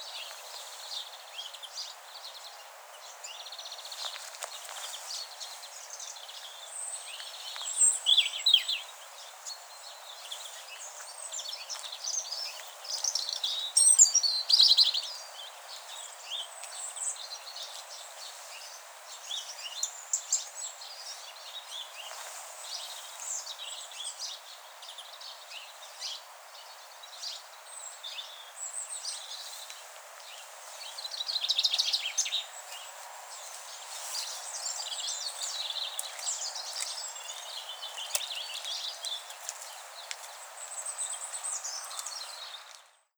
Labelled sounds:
European Robin (Erithacus rubecula)
- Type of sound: song